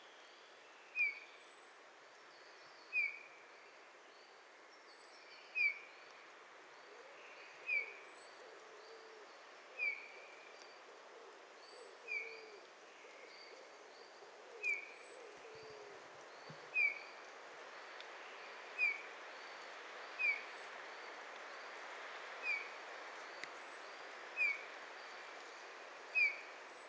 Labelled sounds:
Eurasian Bullfinch (Pyrrhula pyrrhula)